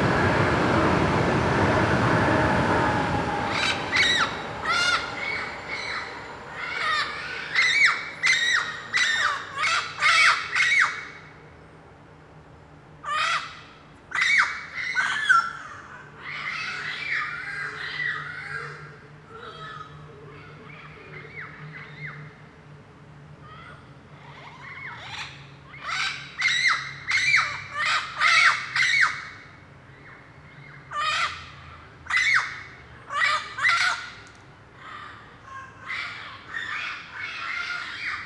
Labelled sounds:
Yellow-headed Amazon (Amazona oratrix)
- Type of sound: call